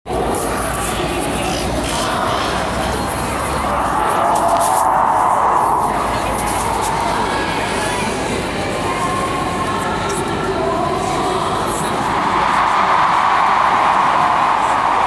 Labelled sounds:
Silver Gull (Chroicocephalus novaehollandiae)
- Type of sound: call
- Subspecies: novaehollandiae
- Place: Sydney, Council of the City of Sydney, New South Wales, Australia
- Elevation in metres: 30
- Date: 2019-03-15 13:10
- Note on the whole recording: Recorded during a climate strike rally then march